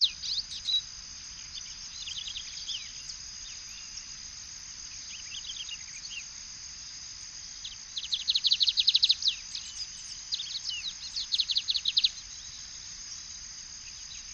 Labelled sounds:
Lined Seedeater (Sporophila lineola)
- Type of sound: song
- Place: Arroio do Sal, Rio Grande do Sul, Brazil
- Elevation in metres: 10
- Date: 2016-12-30 07:30